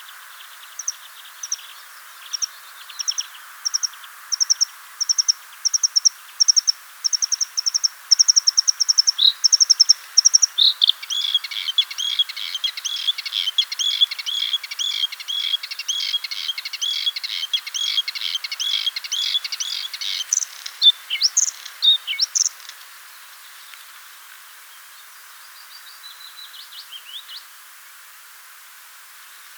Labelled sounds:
Bluethroat (Luscinia svecica)